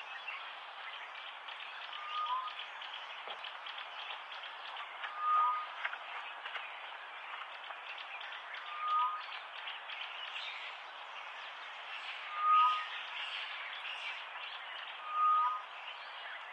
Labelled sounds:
Tropical Boubou (Laniarius major)
- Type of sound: song